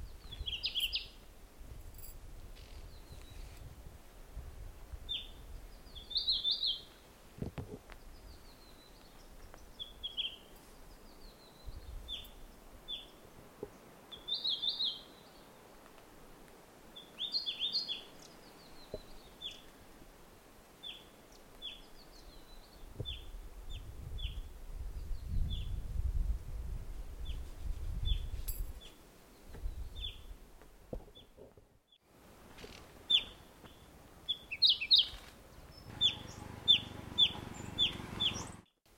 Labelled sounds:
Whistler's Warbler (Phylloscopus whistleri)